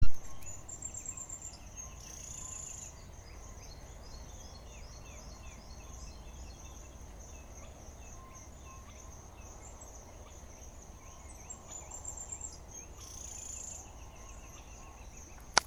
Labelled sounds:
Red-throated Twinspot (Hypargos niveoguttatus)
- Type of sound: song
- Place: Arabuko-Sokoke Forest, Kenya
- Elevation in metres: 0
- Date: 2007-07-23 13:30
- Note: Call is very much like Goldcrest and easiest way to detct this species